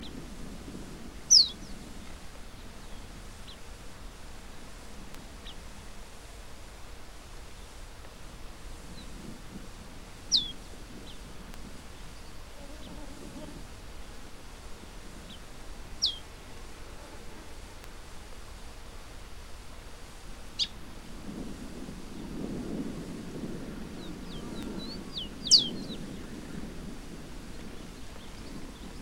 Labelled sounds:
Ruddy-breasted Seedeater (Sporophila minuta)
- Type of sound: call
- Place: Gran Sabana northern side, Bolivar, Venezuela
- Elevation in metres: 1100
- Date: 2002-07-29 10:00
- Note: ID certainty 100%. (Archiv. tape 155 side B track 26 seq. A)